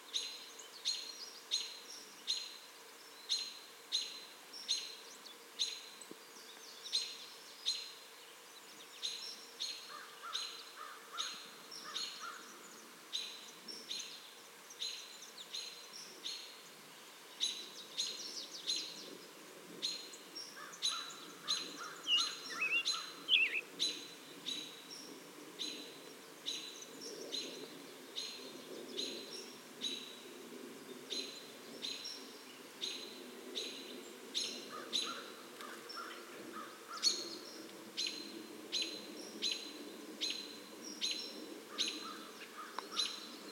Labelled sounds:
Scarlet Tanager (Piranga olivacea)